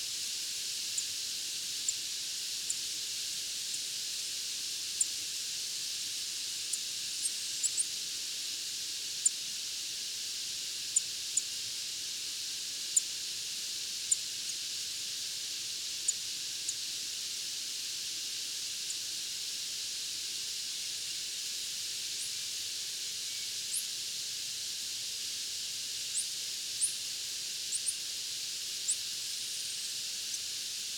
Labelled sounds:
Common Bush Tanager (Chlorospingus flavopectus)
- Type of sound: call
- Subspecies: ophthalmicus
- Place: Аројо Секо, Xico, Veracruz, Mexico
- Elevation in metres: 1400
- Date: 2021-01-18 07:30